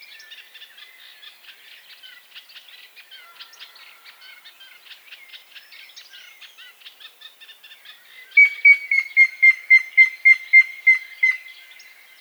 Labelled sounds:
Grey-headed Woodpecker (Picus canus)
- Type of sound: song